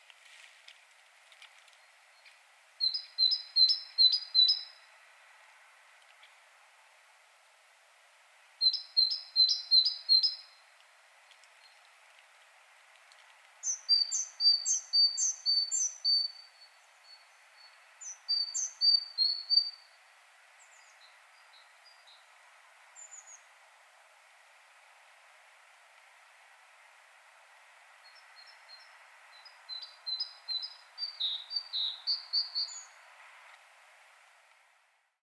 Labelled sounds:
Great Tit (Parus major)
- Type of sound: song